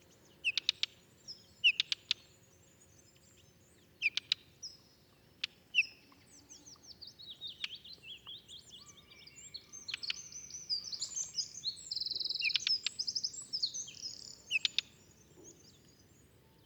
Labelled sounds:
Whinchat (Saxicola rubetra)
- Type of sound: alarm call